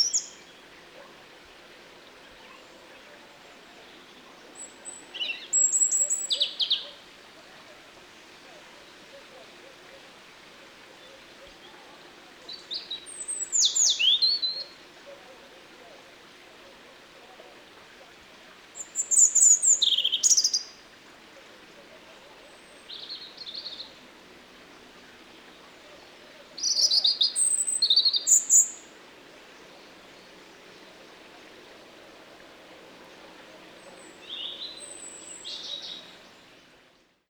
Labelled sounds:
European Robin (Erithacus rubecula)
- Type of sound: song